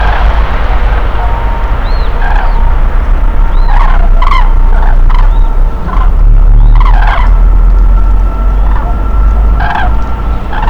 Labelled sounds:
Common Crane (Grus grus)
- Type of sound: nocturnal flight call
- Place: Arrondissement de Tulle (near Tulle), Corrèze, Nouvelle-Aquitaine, France
- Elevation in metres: 320
- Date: 2024-03-05 19:44
- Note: Bonjour, Au milieu d'un gros vol de grues, on distingue le cri de jeunes. Pierre